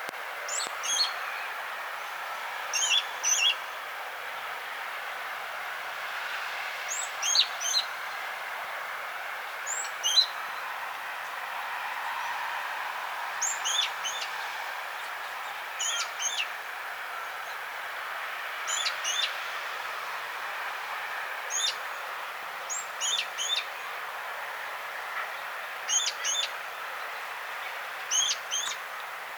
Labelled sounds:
Chiguanco Thrush (Turdus chiguanco)
- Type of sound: call